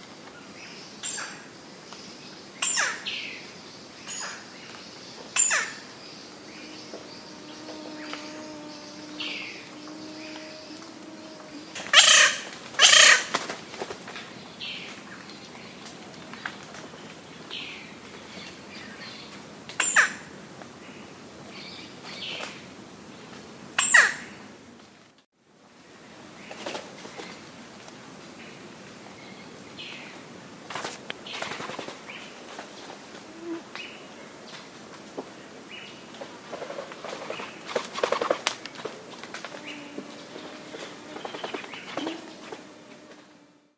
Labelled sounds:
Robust Woodpecker (Campephilus robustus)